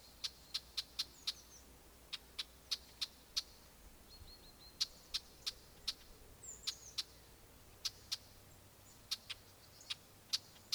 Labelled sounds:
Red-backed Shrike (Lanius collurio)
- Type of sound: alarm call